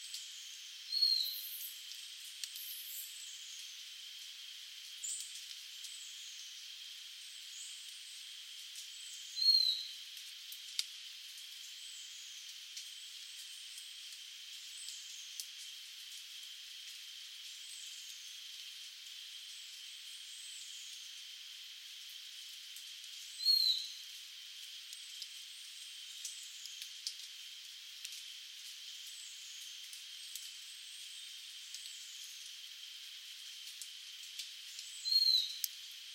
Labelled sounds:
Hooded Antpitta (Grallaricula cucullata)
- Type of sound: song
- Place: Otun Quimbaya, Colombia
- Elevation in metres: 2000
- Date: 2017-01-12 06:00